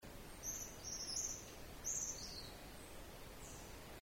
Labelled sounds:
Tropical Kingbird (Tyrannus melancholicus)
- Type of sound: call
- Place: Reserva el Caduceo, San Martin (meta), Colombia
- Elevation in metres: 400
- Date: 2011-11-21 08:00